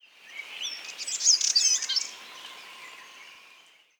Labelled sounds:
Reunion Stonechat (Saxicola tectes)
- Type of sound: song
- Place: Kiosques de Bras-Long, Entre-Deux, Reunion Island, France
- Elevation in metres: 600
- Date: 2017-09-24 17:45
- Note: Same bird as XC400872